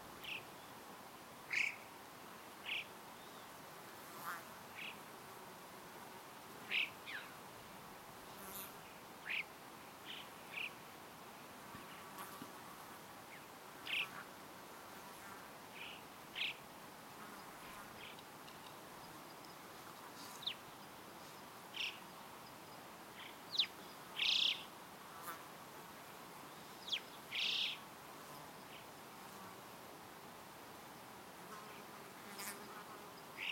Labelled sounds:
Alpine Chough (Pyrrhocorax graculus)